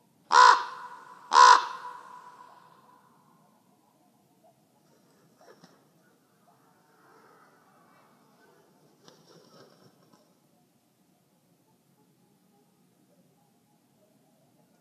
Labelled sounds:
Northern Raven (Corvus corax)
- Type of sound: call